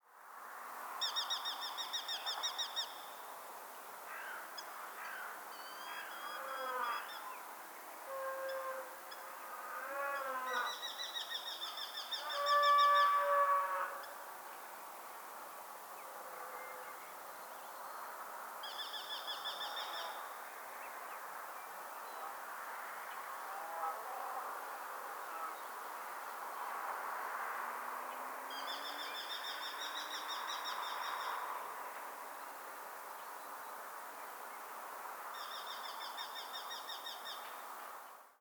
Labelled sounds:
Eurasian Hobby (Falco subbuteo)
- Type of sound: alarm call, flight call
- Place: Vloethemveld, Snellegem, Belgium
- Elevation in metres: 10
- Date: 2021-06-24 22:18